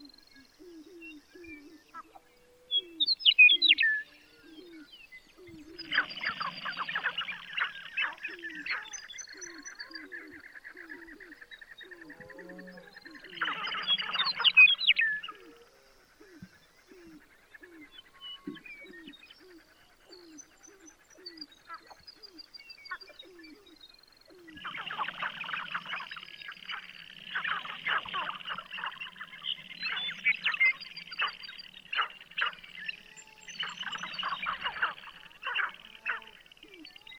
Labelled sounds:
Sharp-tailed Grouse (Tympanuchus phasianellus)
- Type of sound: lek display